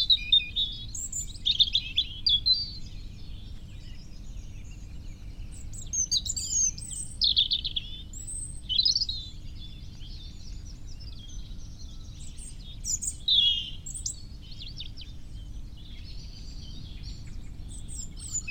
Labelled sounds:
European Robin (Erithacus rubecula)
- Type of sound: song